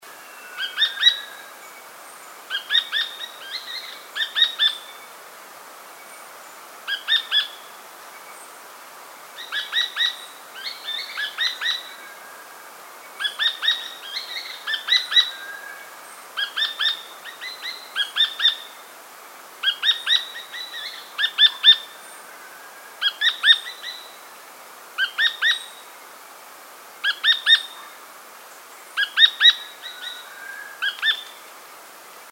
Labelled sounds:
Rufous Spinetail (Synallaxis unirufa)
- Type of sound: song
- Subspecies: meridana
- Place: Pico Humboldt Trail, Parque Nacional Sierra Nevada, Mérida, Venezuela
- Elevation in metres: 2500
- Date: 2006-08-01 09:45
- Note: Pair, response to playback